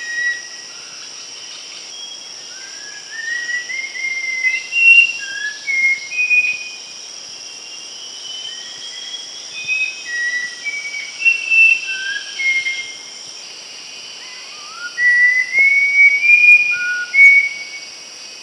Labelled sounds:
Rufous-crowned Babbler (Malacopteron magnum)